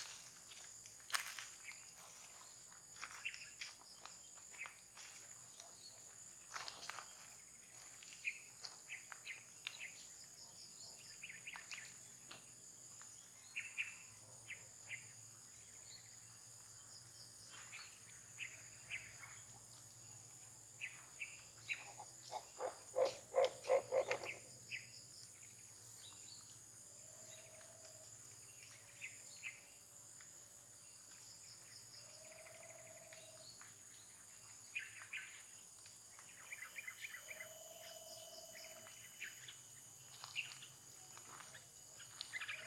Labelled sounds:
Dusky Eagle-Owl (Bubo coromandus)
- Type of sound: call